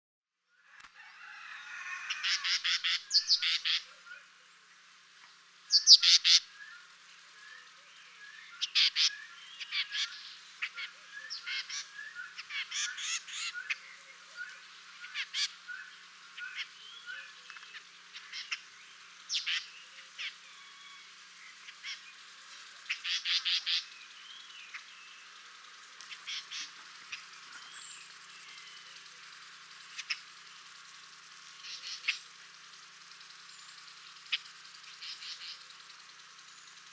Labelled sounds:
Southern Black Tit (Melaniparus niger)
- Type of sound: call
- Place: Okavango river area, Caprivi strip, Namibia
- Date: 2016-11-17 13:00